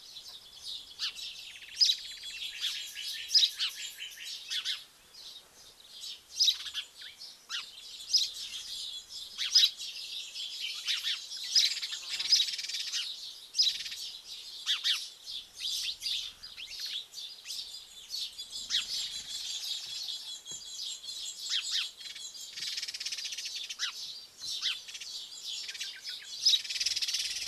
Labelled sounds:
House Sparrow (Passer domesticus)